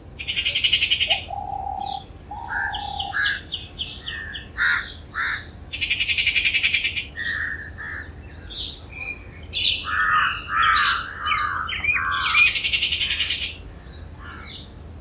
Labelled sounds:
Rufous Treepie (Dendrocitta vagabunda)
- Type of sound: call
- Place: IIT Madras, Chennai, Tamil Nadu, India
- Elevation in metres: 0
- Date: 2023-02-04 07:30